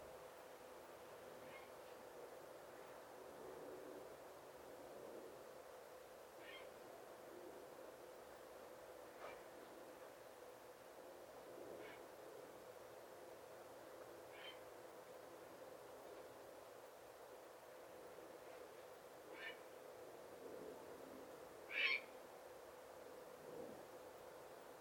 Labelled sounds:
Grey Heron (Ardea cinerea)
- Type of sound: flight call, nocturnal flight call
- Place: Zwijndrecht, Prinsessenpark (default), Zuid-Holland, Netherlands
- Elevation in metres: 0
- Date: 2019-09-09 20:30